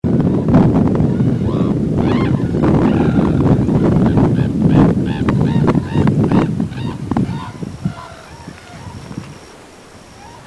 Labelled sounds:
Brolga (Antigone rubicunda)
- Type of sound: call
- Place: Lakefield National Park, QLD, Australia
- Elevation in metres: 20
- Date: 2014-12-20 13:00